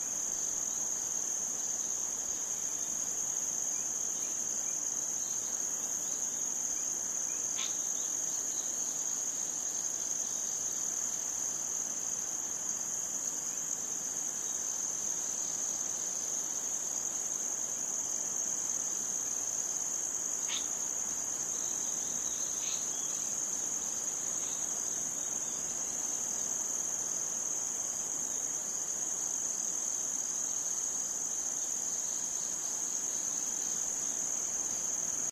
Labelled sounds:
Japanese Paradise Flycatcher (Terpsiphone atrocaudata)